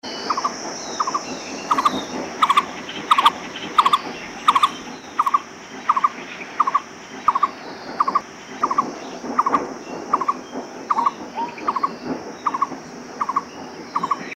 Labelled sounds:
Blue-throated Barbet (Psilopogon asiaticus)
- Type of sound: call
- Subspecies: asiaticus
- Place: Zhemgang, Bhutan
- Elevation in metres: 1900
- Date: 2012-11-10 10:00